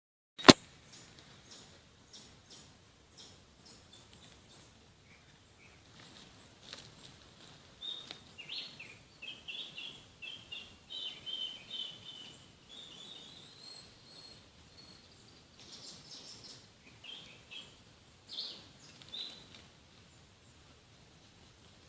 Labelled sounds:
Yellow-legged Thrush (Turdus flavipes)
- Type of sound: song
- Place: Santa Bárbara do Leste, Santa Bárbara do Leste, Minas Gerais, Brazil
- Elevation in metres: 1400
- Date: 2015-01-25 12:30
- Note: cantando no dossel, embrenhado, numa arvore de uns 20 metros - 1400 metros de alevação - Mata Atlantica